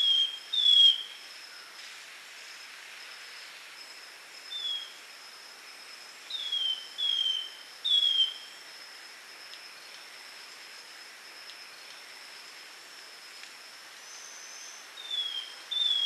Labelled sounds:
Alagoas Antwren (Myrmotherula snowi)